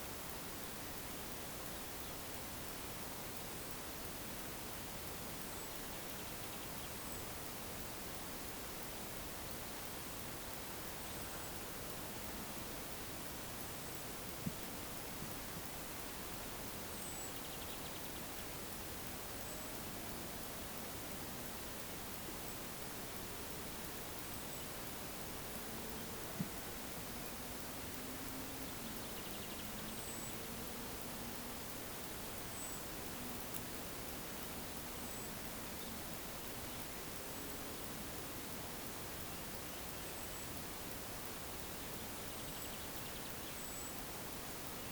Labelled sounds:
Common Chaffinch (Fringilla coelebs)